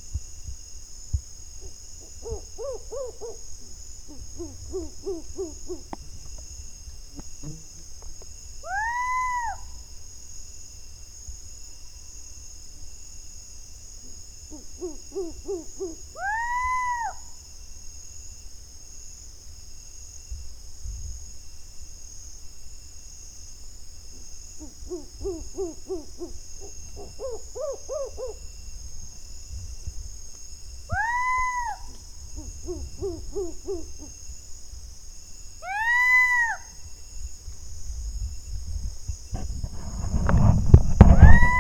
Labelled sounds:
Mottled Owl (Strix virgata)
- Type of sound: song